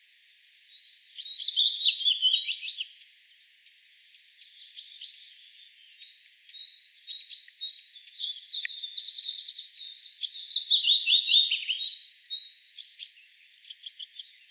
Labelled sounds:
Willow Warbler (Phylloscopus trochilus)
- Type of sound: song